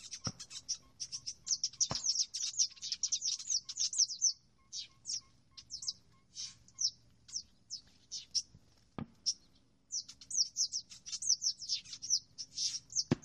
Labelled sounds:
Black-headed Weaver (Ploceus melanocephalus)